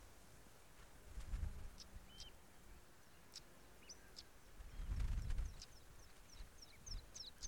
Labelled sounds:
European Stonechat (Saxicola rubicola)
- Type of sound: call
- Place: Ballycotton, Cork, County Cork, Ireland
- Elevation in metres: 0
- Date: 2020-06-18 10:30